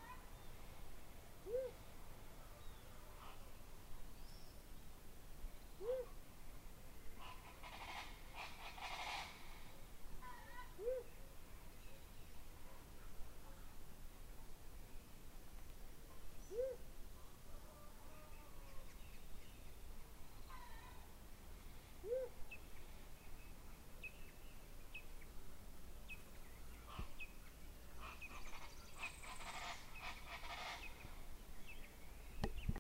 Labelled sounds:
Whooping Motmot (Momotus subrufescens)
- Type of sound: song